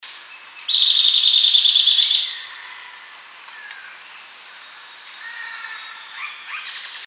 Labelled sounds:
Chestnut-belted Gnateater (Conopophaga aurita)
- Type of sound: song
- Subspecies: pallida
- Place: Serra dos Carajás, PA, Brazil
- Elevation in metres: 380
- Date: 2006-01-20 08:45
- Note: Phrase was repeated once every c.5 min. The one in this cut is shorter than average